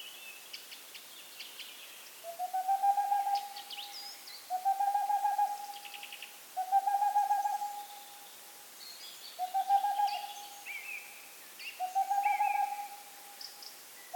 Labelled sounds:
Boreal Owl (Aegolius funereus)
- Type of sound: song